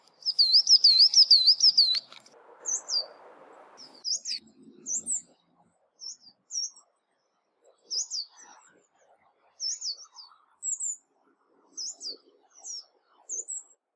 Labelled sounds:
Coal Tit (Periparus ater)
- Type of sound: song
- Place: Kortrijk, West Flanders, Flanders, Belgium
- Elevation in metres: 30
- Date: 2014-01-18 16:00